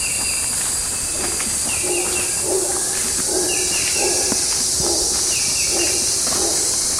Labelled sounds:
Green Shrike-Vireo (Vireolanius pulchellus)
- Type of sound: call, song
- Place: Pipeline Road, Panama
- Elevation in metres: 70
- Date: 2014-07-25 08:30